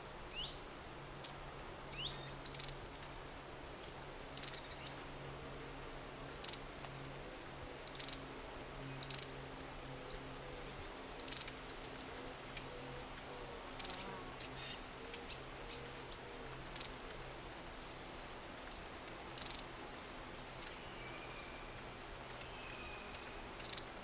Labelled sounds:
Long-tailed Tit (Aegithalos caudatus)